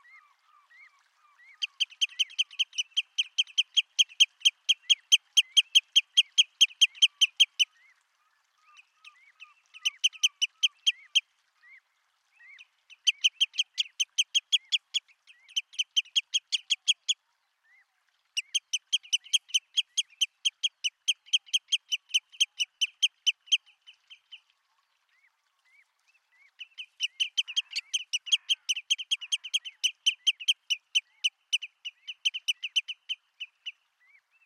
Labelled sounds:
Common Redshank (Tringa totanus)
- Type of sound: alarm call